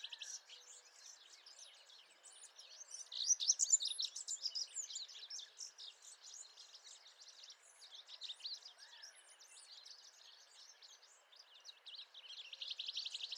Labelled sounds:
Indigo Bunting (Passerina cyanea)
- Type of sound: song